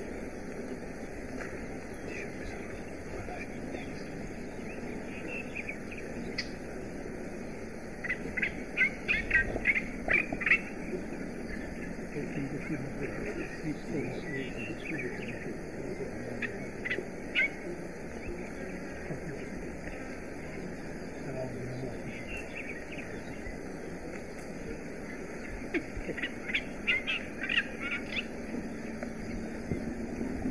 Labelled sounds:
Olive-tree Warbler (Hippolais olivetorum)
- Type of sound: song